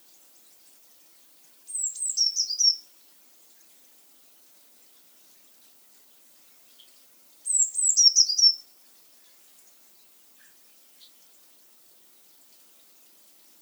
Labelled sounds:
Eurasian Blue Tit (Cyanistes caeruleus)
- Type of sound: song